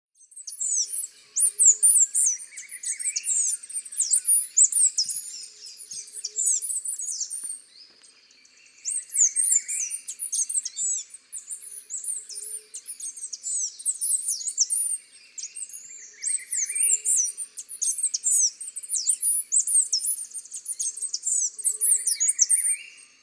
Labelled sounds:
White-browed Brushfinch (Arremon torquatus)
- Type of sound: song
- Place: Calilegua NP, Jujuy, Argentina
- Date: 2013-10-20 08:00